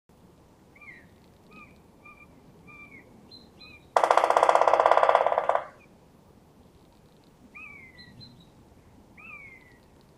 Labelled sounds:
Black Woodpecker (Dryocopus martius)
- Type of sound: drumming
- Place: Brandenburg (near Heidesee), Brandenburg, Germany
- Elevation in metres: 40
- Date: 2017-02-12 07:52